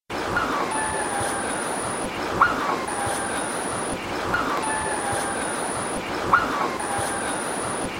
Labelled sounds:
Yellow-knobbed Curassow (Crax daubentoni)
- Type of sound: song
- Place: Romulo Gallegos, Apure, Venezuela
- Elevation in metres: 90
- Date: 2008-02-28 09:30